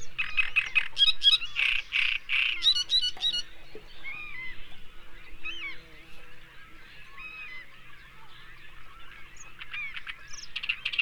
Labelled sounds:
Great Reed Warbler (Acrocephalus arundinaceus)
- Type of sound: song